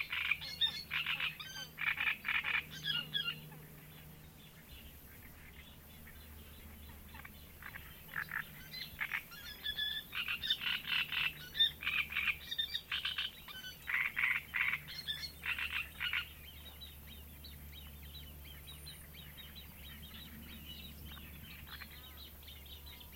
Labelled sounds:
Great Reed Warbler (Acrocephalus arundinaceus)
- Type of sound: song